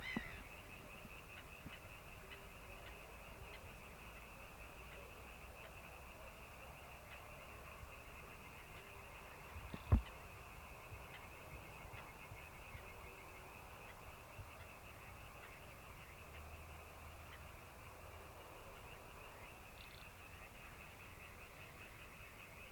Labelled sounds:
Baillon's Crake (Zapornia pusilla)
- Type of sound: song
- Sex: male
- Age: adult
- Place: Arrondissement d'Abbeville (near Ponthoile), Somme, Hauts-de-France, France
- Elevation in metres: 0
- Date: 2022-05-27 23:42